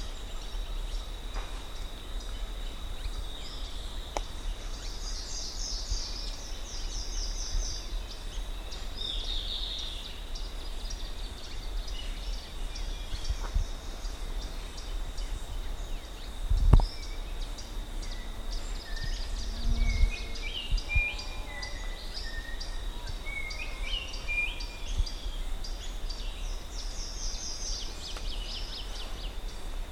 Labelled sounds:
Yellow-backed Oriole (Icterus chrysater)